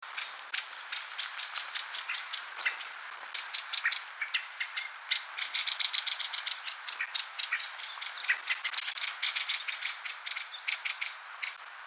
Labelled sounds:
Black-throated Thrush (Turdus atrogularis)
- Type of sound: alarm call
- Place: Ongudaysky District, Altay, Russian Federation
- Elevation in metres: 2000
- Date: 2013-06-28
- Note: Alarming for an Ural Owl